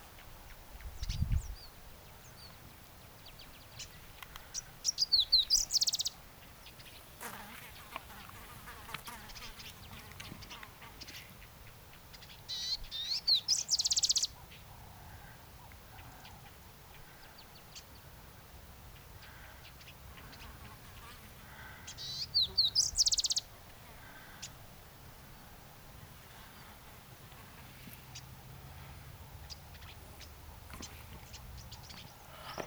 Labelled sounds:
White-bellied Sunbird (Cinnyris talatala)
- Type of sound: call